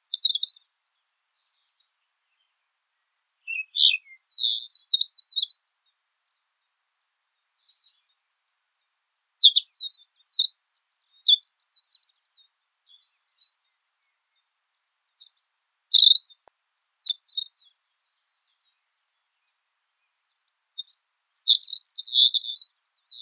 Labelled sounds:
European Robin (Erithacus rubecula)
- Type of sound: song